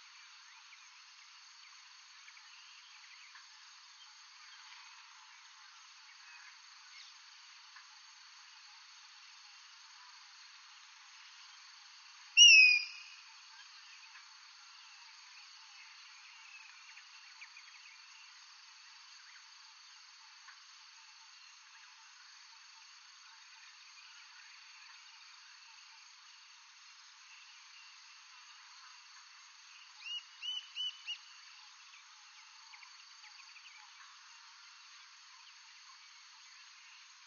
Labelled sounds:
African Grey Hornbill (Lophoceros nasutus)